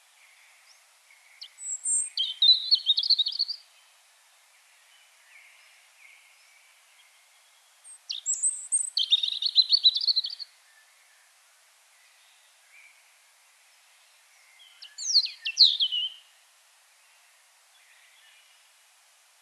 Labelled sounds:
European Robin (Erithacus rubecula)
- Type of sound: song